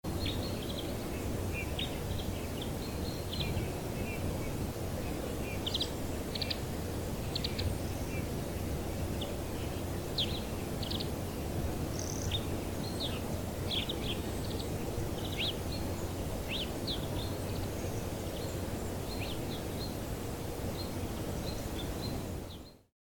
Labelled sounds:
Lapland Longspur (Calcarius lapponicus)
- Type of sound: flight call
- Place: Helsinki, Santahamina, Finland
- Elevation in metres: 10
- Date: 2023-10-10 08:18